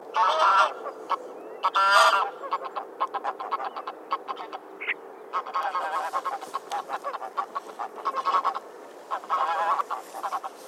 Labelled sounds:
Greylag Goose (Anser anser)
- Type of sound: call
- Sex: female, male
- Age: juvenile
- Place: Kensington Garden, London, England, United Kingdom
- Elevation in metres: 30
- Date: 2016-02-26 07:30